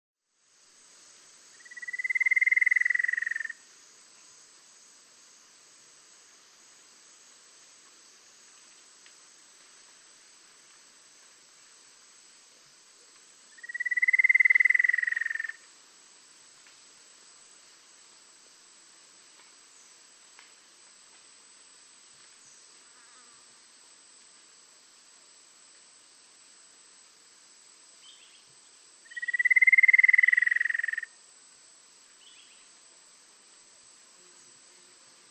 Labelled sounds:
Spot-backed Antwren (Herpsilochmus dorsimaculatus)
- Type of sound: song
- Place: Sabanitas, Inirida, Guainia, Colombia
- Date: 2021-11-23 09:00